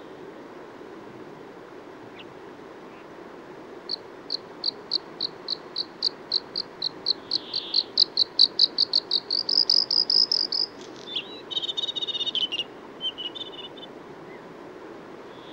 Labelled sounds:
Bluethroat (Luscinia svecica)
- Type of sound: song